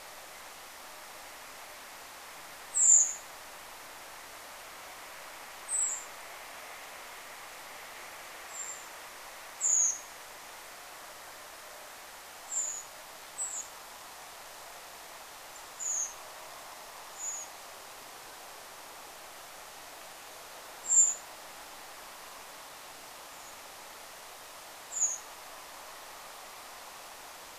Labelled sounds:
Redwing (Turdus iliacus)
- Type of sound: nocturnal flight call
- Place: La Roche-sur-Yon, Vendée, Pays de la Loire, France
- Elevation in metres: 60
- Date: 2020-11-05 00:48
- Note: Editing : Noise reduction SM4 ; Gain: 16 dB ; Pre-amp: 26 dB ; High pass filter 1 kHz